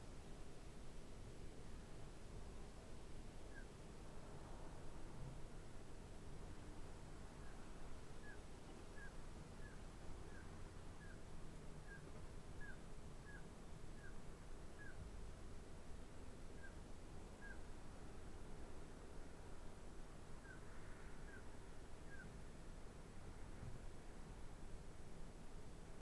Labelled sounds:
Common Scoter (Melanitta nigra)
- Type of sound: call, flight call, nocturnal flight call
- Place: Stiens, Leeuwarden, Friesland, Netherlands
- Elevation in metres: 0
- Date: 2022-10-18 21:40